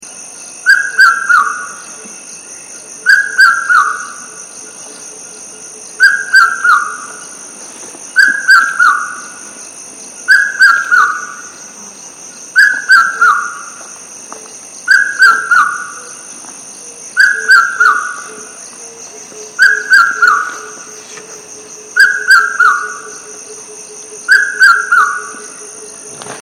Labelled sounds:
Red-chested Cuckoo (Cuculus solitarius)
- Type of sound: song
- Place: Atewa Range, Ghana
- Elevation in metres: 800
- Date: 2014-02-08 10:30